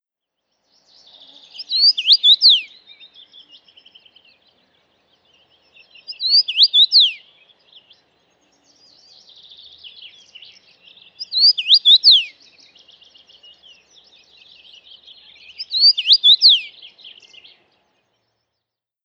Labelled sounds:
Common Rosefinch (Carpodacus erythrinus)
- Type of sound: song
- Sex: male
- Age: adult
- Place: Ekmans, Umeå, Västerbottens län, Sweden
- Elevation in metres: 10
- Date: 2021-06-05 07:00